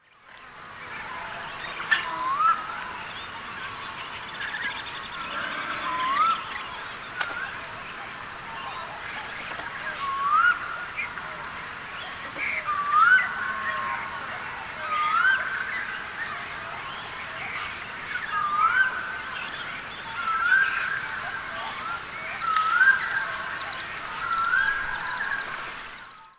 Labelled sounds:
Pacific Koel (Eudynamys orientalis)
- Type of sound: song
- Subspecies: cyanocephalus
- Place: Mount Carbine, Queensland, Australia
- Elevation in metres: 360
- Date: 2013-11-08 10:30